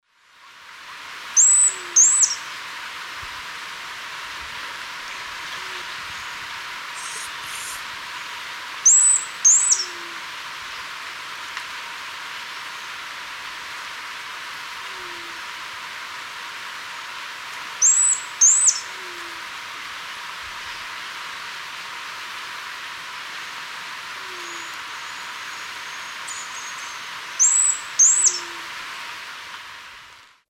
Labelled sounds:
Tawny-rumped Tyrannulet (Phyllomyias uropygialis)
- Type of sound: song
- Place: Loja: Celica, Ecuador
- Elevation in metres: 2100